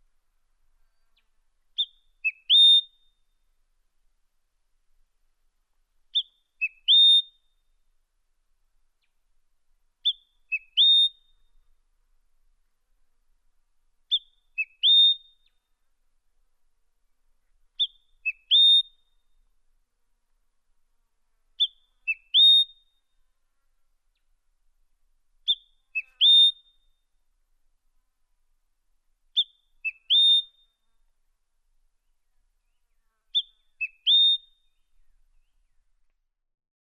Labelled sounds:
Southern Scrub Robin (Drymodes brunneopygia)
- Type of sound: song